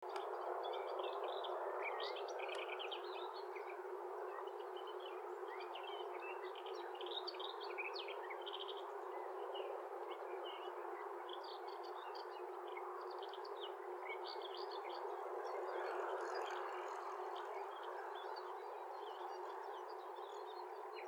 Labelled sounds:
Garden Warbler (Sylvia borin)
- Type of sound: subsong
- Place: Bobingen / Schwettinger -in Bayern, Germany
- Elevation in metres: 516
- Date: 2019-07-18